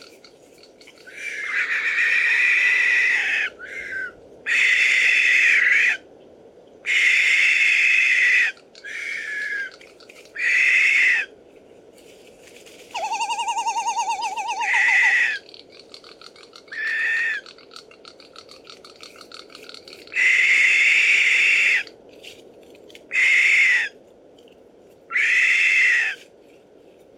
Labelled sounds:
Great Frigatebird (Fregata minor)